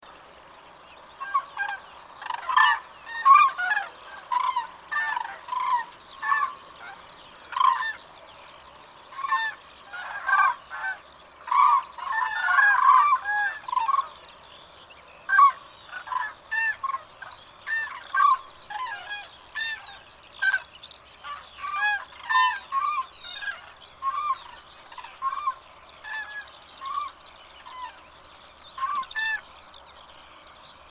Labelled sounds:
Common Crane (Grus grus)
- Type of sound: flight call
- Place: Poland Gołańcz, Wielkopolskie Voivodeship, Poland
- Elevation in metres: 90
- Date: 2013-04-29 08:00